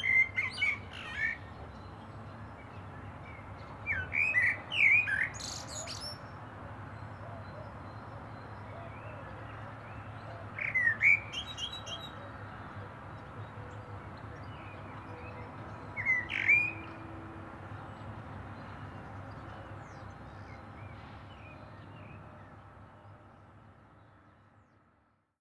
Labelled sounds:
Common Blackbird (Turdus merula)
- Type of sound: song